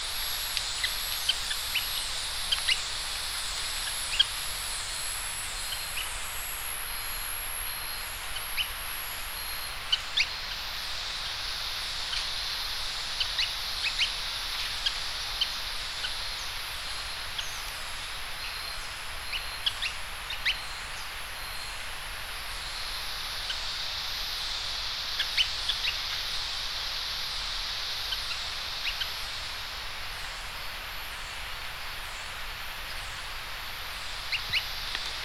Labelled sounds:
Dot-winged Antwren (Microrhopias quixensis)
- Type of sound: call
- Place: Silanche reserve, Pichincha, Ecuador
- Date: 2006-02-25 11:00
- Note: ID certainty 100%. (Archiv. tape 195 side A track 30 seq. C)